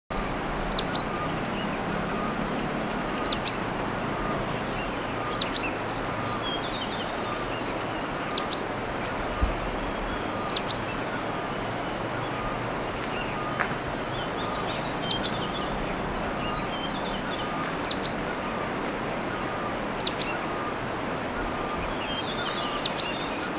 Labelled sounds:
Cinereous Tit (Parus cinereus)
- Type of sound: song
- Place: Kheri Mansingh, Dehradun, Uttarakhand, India
- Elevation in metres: 800
- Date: 2019-04-15 08:00